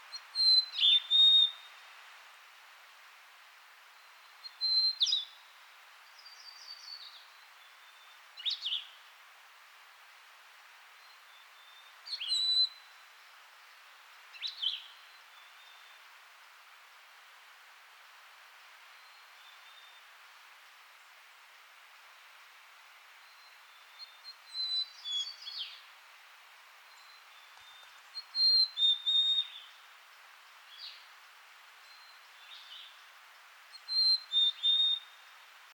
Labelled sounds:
Mountain Chickadee (Poecile gambeli)
- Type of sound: song